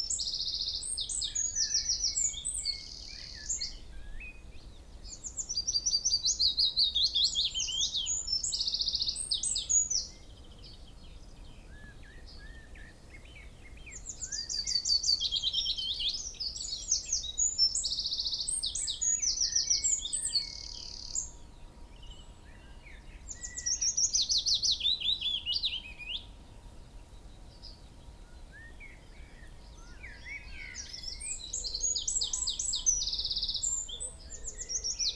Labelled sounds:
Willow Warbler (Phylloscopus trochilus)
- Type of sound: song